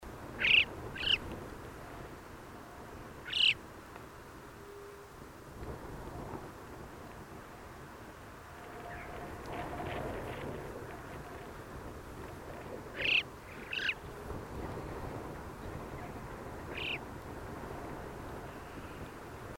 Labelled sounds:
Alpine Chough (Pyrrhocorax graculus)
- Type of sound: flight call
- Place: Cerdanya (near Alp), Girona, Catalunya, Spain
- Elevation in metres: 2000
- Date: 2023-04-03 11:00